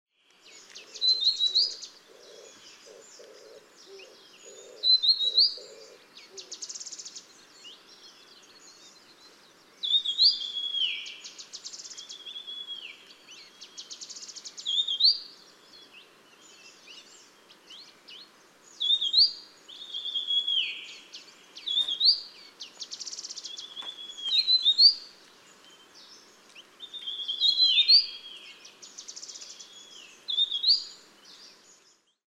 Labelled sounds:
Grey-headed Canary-flycatcher (Culicicapa ceylonensis)
- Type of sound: Song
- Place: NW of Pangot, Uttarakhand, India
- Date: 2019-04-13 07:00